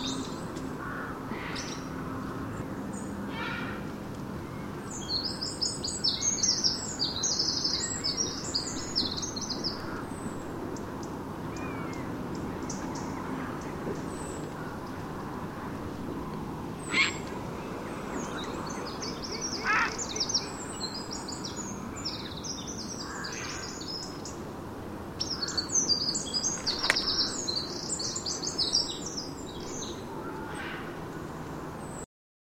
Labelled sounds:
Eurasian Wren (Troglodytes troglodytes)
- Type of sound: song